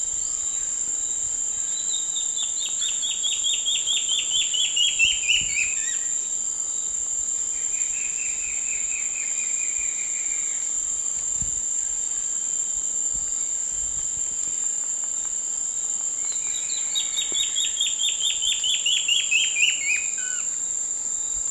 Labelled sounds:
Lesser Woodcreeper (Xiphorhynchus fuscus)
- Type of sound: song
- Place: RPPN Estação Veracel, Santa Cruz Cabrália, Bahia, Brazil
- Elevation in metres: 90
- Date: 2017-11-09 17:00